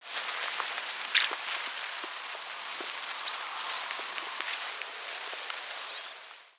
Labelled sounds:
Western Yellow Wagtail (Motacilla flava)
- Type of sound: call
- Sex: female, male
- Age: adult
- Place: Salekhard, Priuralsky District, Yamalo-Nenetskiy, Russian Federation
- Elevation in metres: 10
- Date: 2018-06-08 14:00
- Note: Calls from pair. Male without supercilium